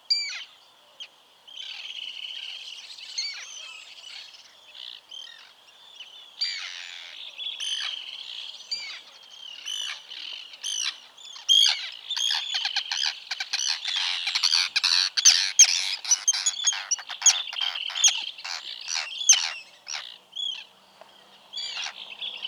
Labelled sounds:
Arctic Tern (Sterna paradisaea)
- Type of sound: call